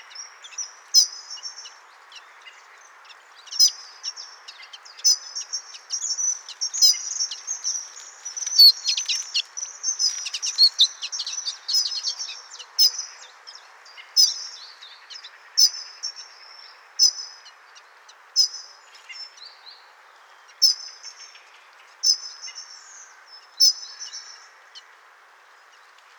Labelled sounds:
Common Chiffchaff (Phylloscopus collybita)